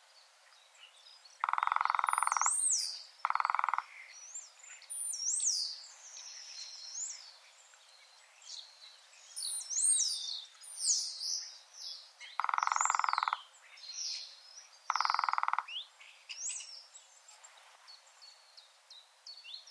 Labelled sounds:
Lesser Spotted Woodpecker (Dryobates minor)
- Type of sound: drumming